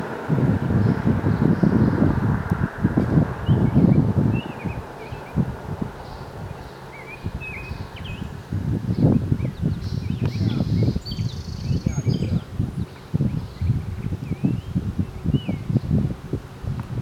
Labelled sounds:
Rose-breasted Grosbeak (Pheucticus ludovicianus)
- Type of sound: song
- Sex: male
- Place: Santa Cruz, Santa Cruz County, California, United States
- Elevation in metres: 10
- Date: 2014-06-06 15:00
- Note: A second year male was regularly singing from a stand of Blue Gum Eucalyptus along Moore Creek. Weather conditions: partly cloudy, Beaufort 1, 65 F